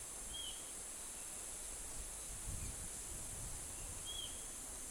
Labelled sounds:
Mistletoe Tyrannulet (Zimmerius parvus)
- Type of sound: call
- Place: TCU Research Station, Costa Rica
- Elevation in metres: 750
- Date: 2011-03-18 14:00
- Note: Secondary forest/edge mixed flock